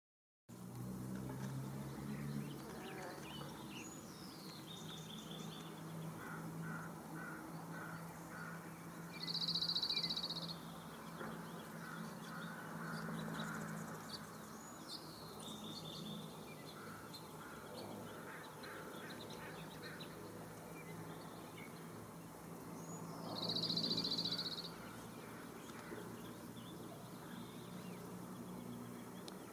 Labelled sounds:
Orange-crowned Warbler (Leiothlypis celata)
- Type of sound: song
- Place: Vancouver Island (near Victoria), Capital, British Columbia, Canada
- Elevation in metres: 30
- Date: 2021-05-10 06:30
- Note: Songs at: 0:08, 0:23